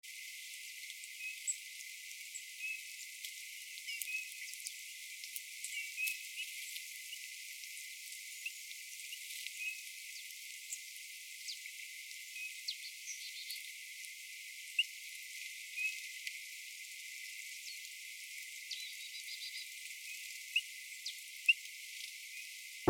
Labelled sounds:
Eurasian Bullfinch (Pyrrhula pyrrhula)
- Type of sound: call
- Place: Cheboksary, gorod Cheboksary, Республика Чувашская - Чувашия, Russian Federation
- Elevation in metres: 190
- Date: 2014-12-16 10:30